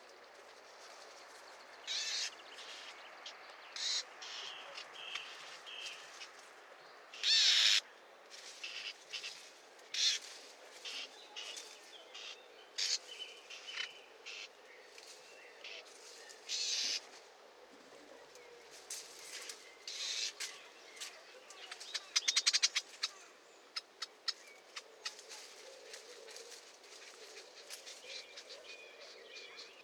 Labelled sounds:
Marsh Warbler (Acrocephalus palustris)